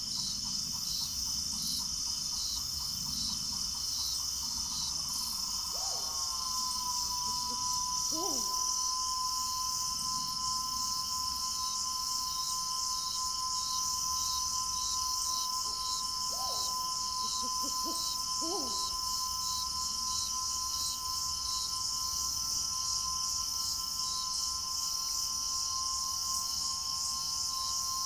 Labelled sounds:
Black-banded Owl (Strix huhula)
- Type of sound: duet